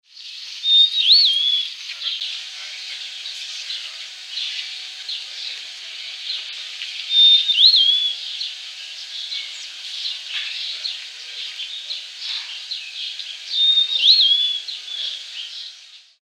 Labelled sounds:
Grey Monjita (Nengetus cinereus)
- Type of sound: song
- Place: PN Itatiaia, Rio de Janeiro, Brazil